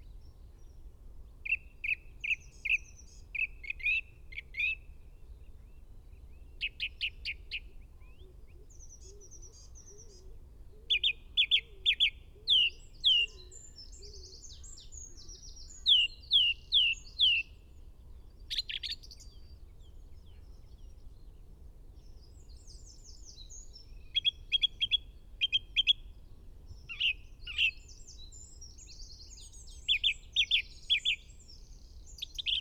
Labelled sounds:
Song Thrush (Turdus philomelos)
- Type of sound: song